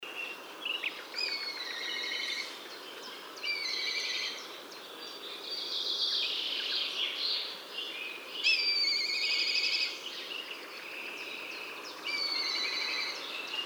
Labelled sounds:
Black Kite (Milvus migrans)
- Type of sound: call
- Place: Noiron-sur-Bèze, Côte-d'Or, Bourgogne-Franche-Comté, France
- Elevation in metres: 200
- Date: 2012-04-19 07:30